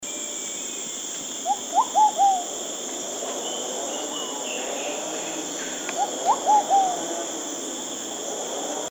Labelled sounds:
Ruddy Pigeon (Patagioenas subvinacea)
- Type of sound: song
- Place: São Gabriel da Cachoeira, Amazonas, Brazil
- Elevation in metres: 70
- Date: 1998-12-18 10:32
- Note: left bank of rio Negro - terra firme forest